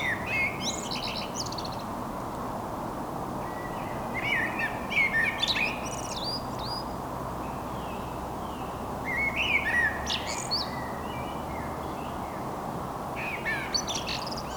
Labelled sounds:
Common Blackbird (Turdus merula)
- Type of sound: song